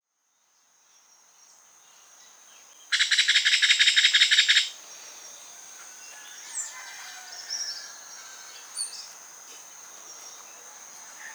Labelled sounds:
Ringed Kingfisher (Megaceryle torquata)
- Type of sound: call
- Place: Naturalmente B&B, Las Lajas, Panama
- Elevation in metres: 80
- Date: 2023-12-06 06:46